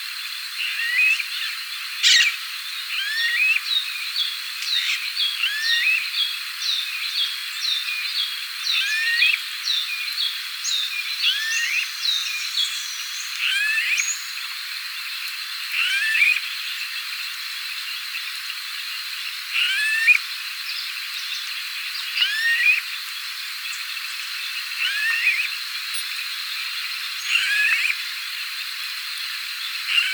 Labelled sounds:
Smooth-billed Ani (Crotophaga ani)
- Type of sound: song